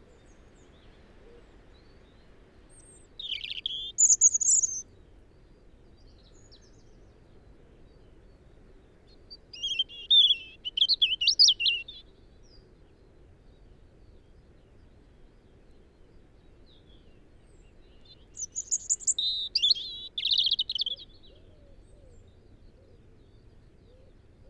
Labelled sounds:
European Robin (Erithacus rubecula)
- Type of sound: song